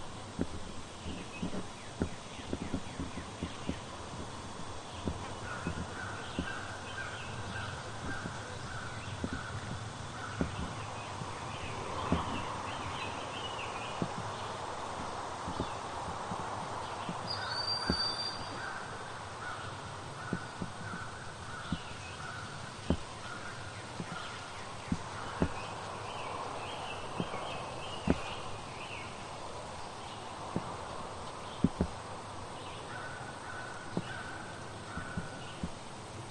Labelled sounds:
Broad-winged Hawk (Buteo platypterus)